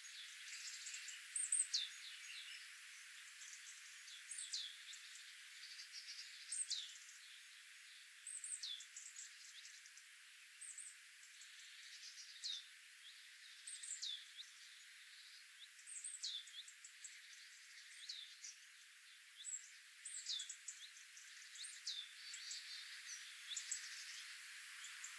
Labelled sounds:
Marsh Tit (Poecile palustris)
- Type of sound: call